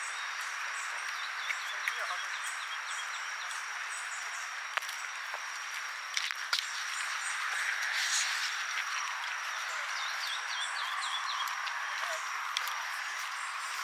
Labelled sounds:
Masked Gnatcatcher (Polioptila dumicola)
- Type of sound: song
- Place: Cuiabá, Mato Grosso, Brazil
- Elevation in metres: 220
- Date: 2017-03-31 07:00